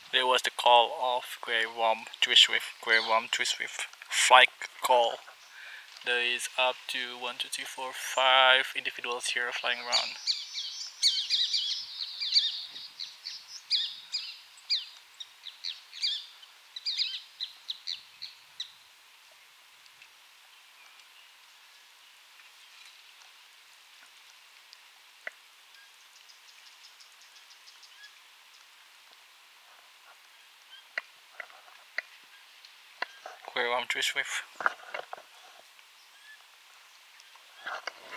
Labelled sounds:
Grey-rumped Treeswift (Hemiprocne longipennis)